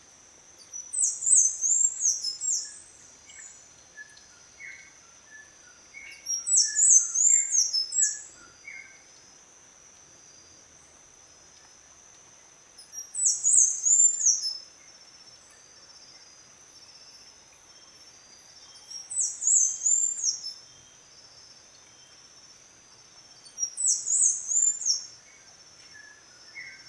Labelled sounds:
Orange-billed Sparrow (Arremon aurantiirostris)
- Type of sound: song
- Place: Rancho Naturalista, Cartago, Costa Rica
- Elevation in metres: 950
- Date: 2023-04-28 16:30